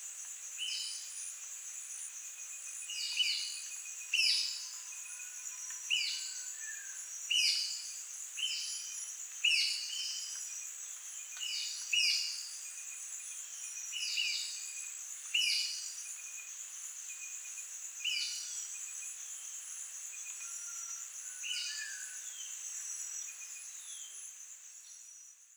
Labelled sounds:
Naked-faced Barbet (Gymnobucco calvus)
- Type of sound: call